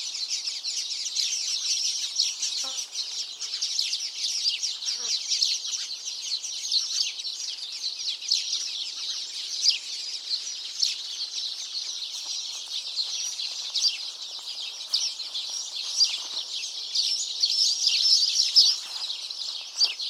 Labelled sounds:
Spanish Sparrow (Passer hispaniolensis)